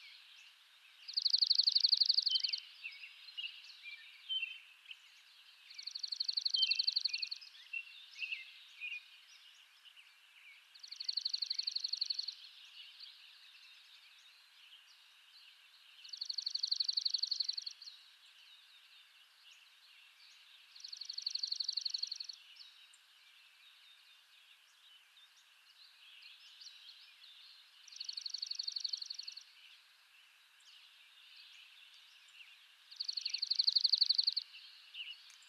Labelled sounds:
Dark-eyed Junco (Junco hyemalis)
- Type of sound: song